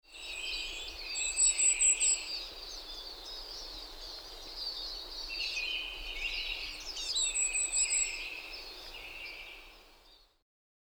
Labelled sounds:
Goldcrest (Regulus regulus)
- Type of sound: call
- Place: Gmina Lipowiec Kościelny, mławski, mazowieckie, Poland
- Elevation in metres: 170
- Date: 2017-03-17 08:00